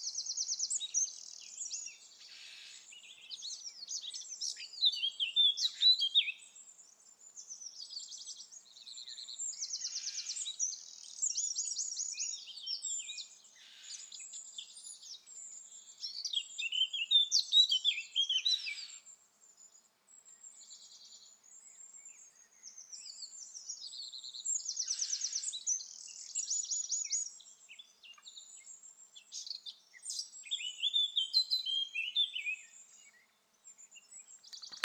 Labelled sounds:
Eurasian Blackcap (Sylvia atricapilla)
- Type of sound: song